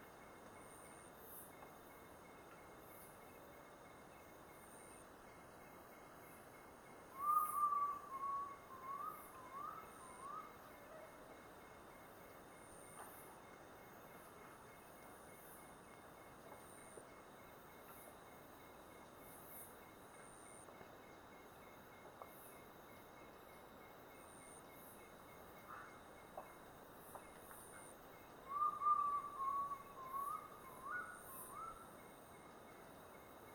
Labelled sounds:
Oriental Bay Owl (Phodilus badius)
- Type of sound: song